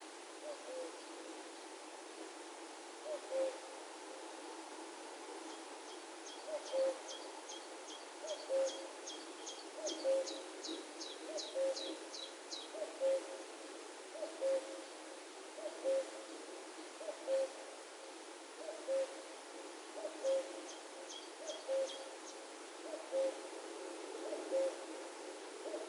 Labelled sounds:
Common Cuckoo (Cuculus canorus)
- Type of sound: song
- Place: East of awo-Senioren Haunstetten - near Augsburg, Germany
- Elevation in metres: 500
- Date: 2015-06-11 16:30